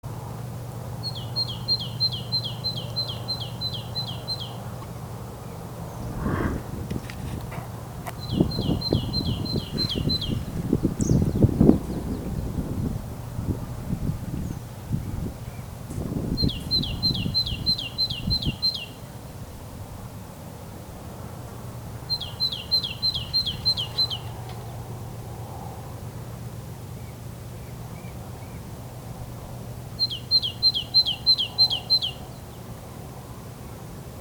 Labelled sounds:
Great Tit (Parus major)
- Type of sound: song
- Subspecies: bokharensis
- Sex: male
- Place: Shieli District, Kyzylorda Province, Kazakhstan
- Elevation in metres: 140
- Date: 2014-05-02 07:00